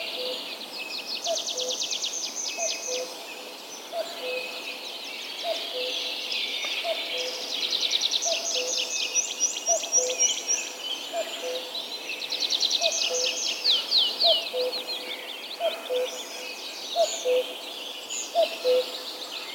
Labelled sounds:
Tree Pipit (Anthus trivialis)
- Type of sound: song